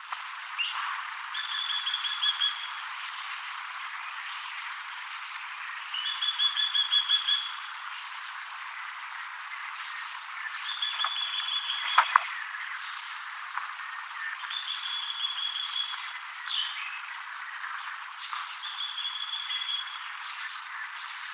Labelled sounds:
Black-collared Apalis (Oreolais pulcher)
- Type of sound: song
- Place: Nr. Rondo Retreat, Kakamega Forest, Kenya
- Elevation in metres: 1600
- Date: 2016-03-24 18:00
- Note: Habitat: Secondary Forest